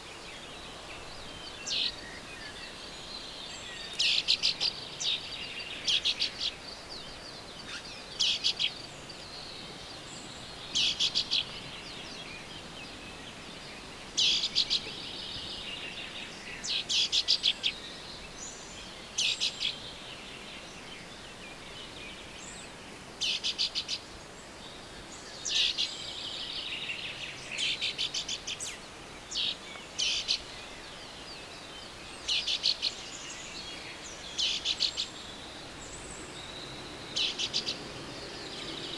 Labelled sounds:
Common Chaffinch (Fringilla coelebs)
- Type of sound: call